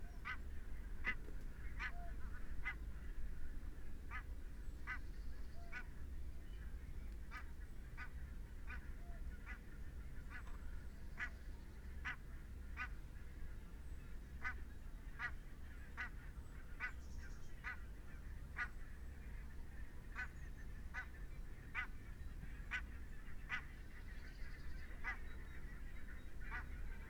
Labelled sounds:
Barnacle Goose (Branta leucopsis)
- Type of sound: call, flight call
- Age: adult
- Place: Ruthwell, Dumfries and Galloway, Scotland, United Kingdom
- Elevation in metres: 10
- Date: 2022-02-02 08:19
- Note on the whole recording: Barnacle goose ... dpa 4060s in parabolic to MixPre3 ... not edited ... background noise